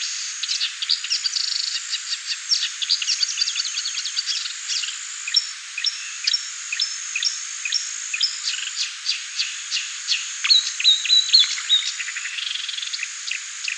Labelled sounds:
Marsh Warbler (Acrocephalus palustris)